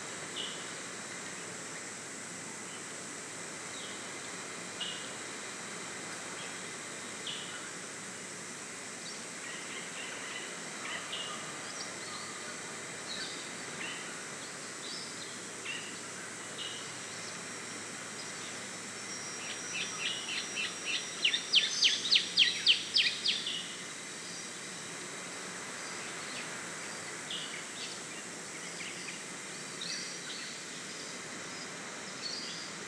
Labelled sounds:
Brown-backed Honeyeater (Ramsayornis modestus)
- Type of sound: song